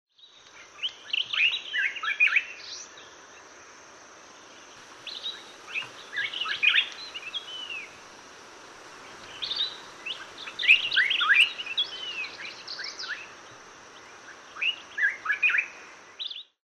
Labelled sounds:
Dark-capped Bulbul (Pycnonotus tricolor)
- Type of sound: song
- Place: Magoebaskloof, Tzaneen, Limpopo, South Africa
- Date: 2013-02-05 12:00